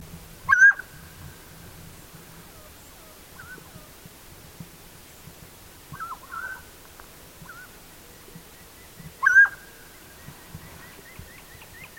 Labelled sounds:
Mountain Quail (Oreortyx pictus)
- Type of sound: call
- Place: Mile 0.75, Upper Big Tujunga Canyon Road, San Gabriel Mountains, Los Angeles County, California, United States
- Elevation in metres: 1100
- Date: 2014-04-13 07:00
- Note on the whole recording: Recorded in an area of chaparral that burned in September 2009. Some of the area is still open. This area has a lot of chamise. Equipment: Olympus LS-10S, Sennheiser ME62, and a Telinga 22 inch dish. The file was cropped